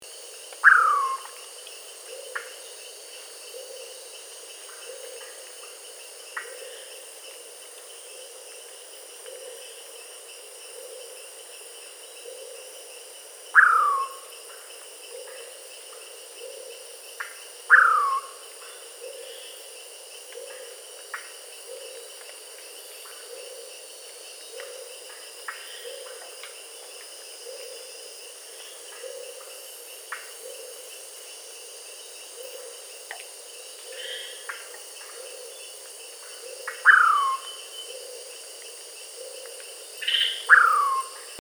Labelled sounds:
Ocellated Poorwill (Nyctiphrynus ocellatus)
- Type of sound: song
- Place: Cristalino Jungle Lodge, MT, Brazil
- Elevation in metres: 250
- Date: 2009-10-05 18:30